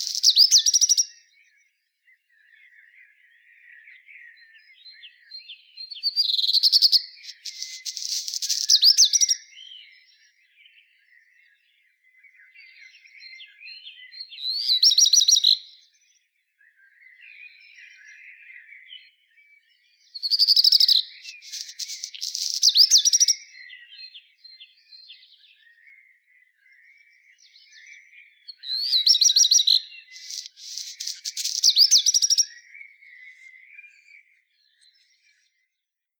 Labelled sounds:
Black Redstart (Phoenicurus ochruros)
- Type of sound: song